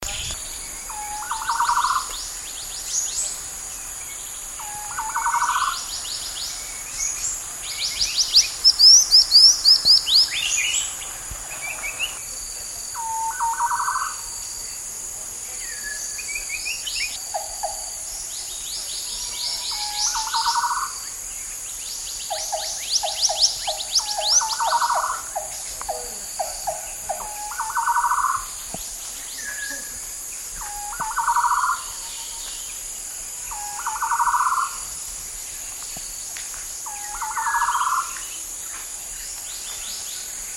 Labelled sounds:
Green Broadbill (Calyptomena viridis)
- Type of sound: call, song
- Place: Access road to Krung Ching Waterfall, Khao Luang National Park, Thailand
- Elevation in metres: 30
- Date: 2016-02-29 09:30